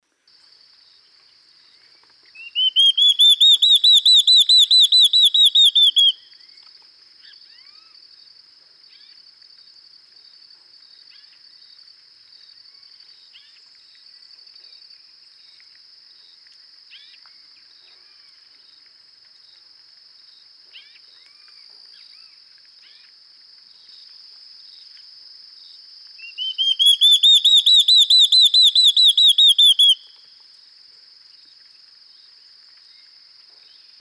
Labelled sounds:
Large-tailed Antshrike (Mackenziaena leachii)
- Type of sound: song
- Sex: male
- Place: Intervales State Park. Residential area, Brazil
- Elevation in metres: 850
- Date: 2004-04-06 16:50
- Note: low secondary scrub